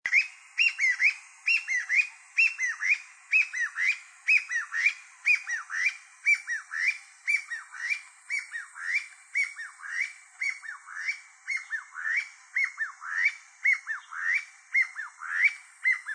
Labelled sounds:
Chinese Bamboo Partridge (Bambusicola thoracicus)
- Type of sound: song
- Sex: male, uncertain
- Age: adult
- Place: Tiantong Mountain, Ningbo, Zhejiang, China
- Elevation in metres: 100
- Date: 2011-06-30 06:30